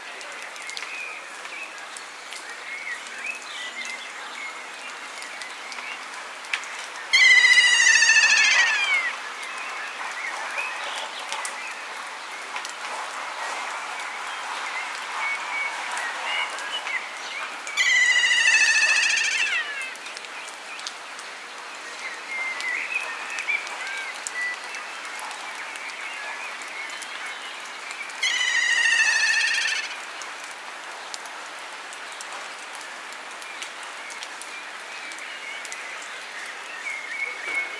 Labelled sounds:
Kea (Nestor notabilis)
- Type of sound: call